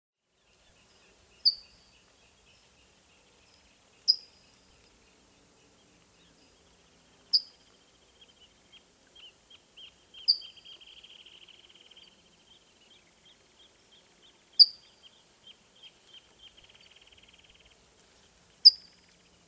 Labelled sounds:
California Towhee (Melozone crissalis)
- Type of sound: call
- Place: Otay Mountain, near Dulzura, San Diego County, California, United States
- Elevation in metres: 1000
- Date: 2020-07-16 05:41
- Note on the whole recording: two types of calls: most common calls and then "seep" calls at 0:46 after it flew closer while foraging on the ground